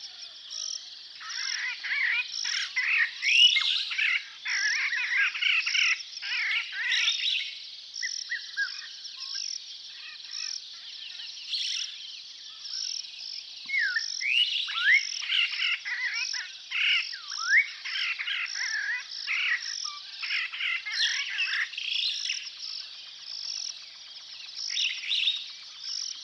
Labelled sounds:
Hildebrandt's Starling (Lamprotornis hildebrandti)
- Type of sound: song